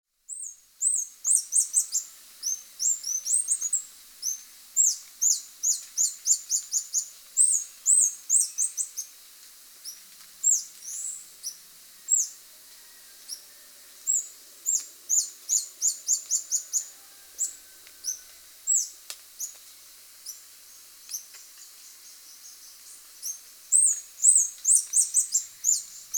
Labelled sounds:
Reddish Hermit (Phaethornis ruber)
- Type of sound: song
- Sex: male
- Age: adult
- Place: Lençóis, Bahia, Brazil
- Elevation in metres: 360
- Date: 2020-07-02 06:30